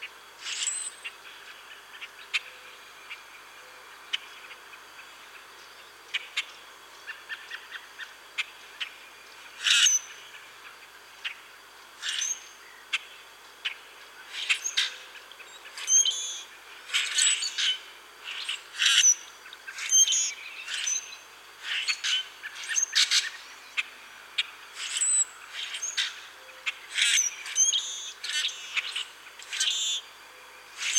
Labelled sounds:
Common Grackle (Quiscalus quiscula)